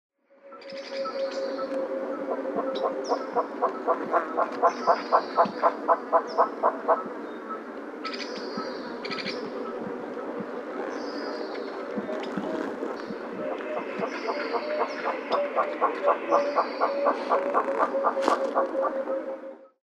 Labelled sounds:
Von der Decken's Hornbill (Tockus deckeni)
- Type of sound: song
- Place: Sof Omar, Ethiopia
- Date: 2015-12-11 11:00